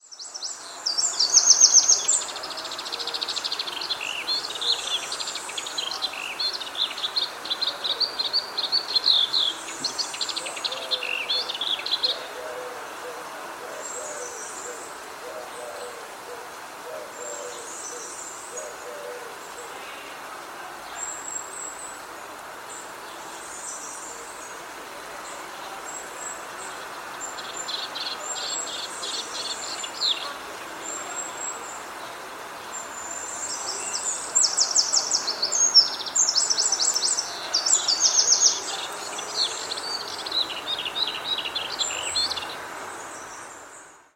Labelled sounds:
Melodious Warbler (Hippolais polyglotta)
- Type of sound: song
- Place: Rua do Castro Máximo, São Vicente, Braga, Portugal
- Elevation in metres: 180
- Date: 2023-06-15 09:45